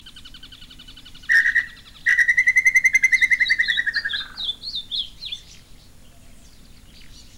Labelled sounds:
Small-billed Tinamou (Crypturellus parvirostris)
- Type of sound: song
- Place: Lagoa Grande area, Pernambuco, Brazil
- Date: 2004-01-28 07:30
- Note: ID certainty 100%. (Archiv. tape 303 side B track 2 seq. B)